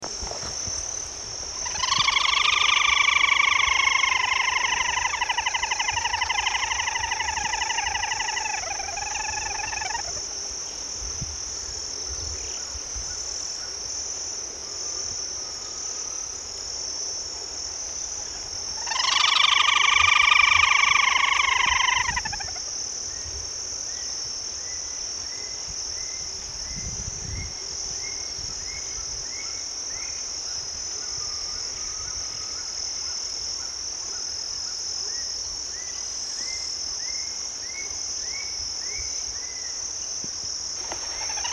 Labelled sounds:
Black-banded Crake (Laterallus fasciatus)
- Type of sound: call
- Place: Manoel Urbano, Acre, Brazil
- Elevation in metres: 170
- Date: 2018-08-19 07:00